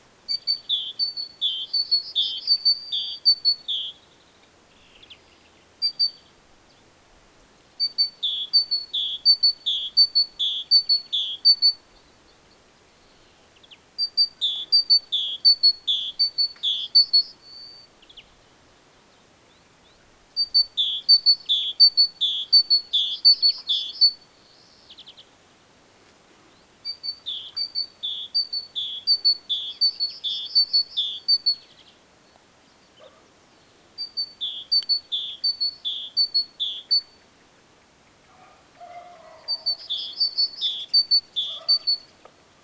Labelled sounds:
Great Tit (Parus major)
- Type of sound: song
- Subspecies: major
- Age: adult
- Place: Aggtelek, Edelény District, Borsod-Abaúj-Zemplén, Hungary
- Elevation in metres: 340
- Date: 2011-03-13 08:30
- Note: Unmodified. Deciduous trees near the village